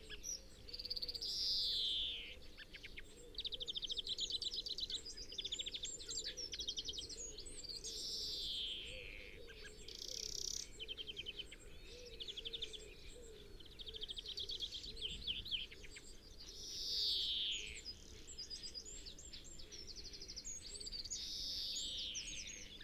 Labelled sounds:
European Greenfinch (Chloris chloris)